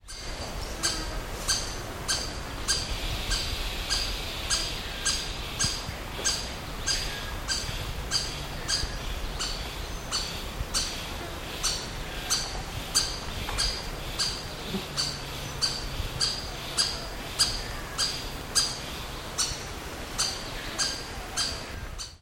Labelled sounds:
Paradise Jacamar (Galbula dea)
- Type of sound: call
- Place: Rio Grande forest reserve, Bolívar, Venezuela
- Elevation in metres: 160
- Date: 2015-02-07 00:00